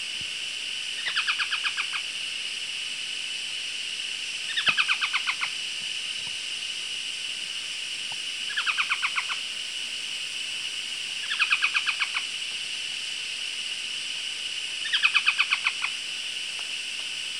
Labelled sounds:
Chiriqui Foliage-gleaner (Automolus exsertus)
- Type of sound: song